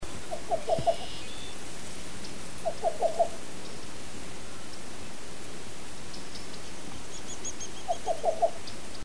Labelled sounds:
Least Bittern (Ixobrychus exilis)
- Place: St. Marks NWR, Wakulla County, Florida, United States
- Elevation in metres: 0
- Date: 2022-02-27 09:32
- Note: Heard from the marshes along a trail